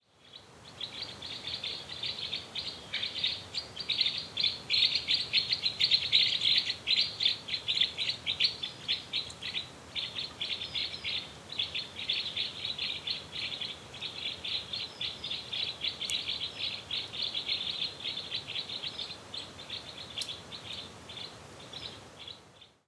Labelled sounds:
Red Crossbill (Loxia curvirostra)
- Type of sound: flight call, song
- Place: Norum, Robertsfors Ö, Robertsfors Municipality, Västerbottens län, Sweden
- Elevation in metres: 0
- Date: 2023-10-17 14:00